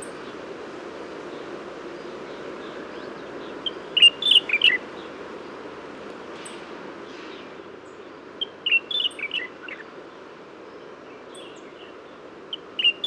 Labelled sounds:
Light-vented Bulbul (Pycnonotus sinensis)
- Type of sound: song